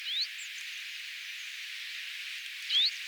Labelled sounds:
Common Rosefinch (Carpodacus erythrinus)
- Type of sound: call
- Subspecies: grebnitskii
- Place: Baikal Ringing Station, Tankhoy, Irkutsk, Russian Federation
- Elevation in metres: 440
- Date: 2018-05-23 06:45